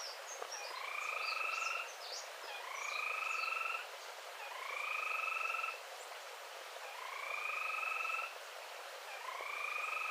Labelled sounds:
Pale-bellied Tapaculo (Scytalopus griseicollis)
- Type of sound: song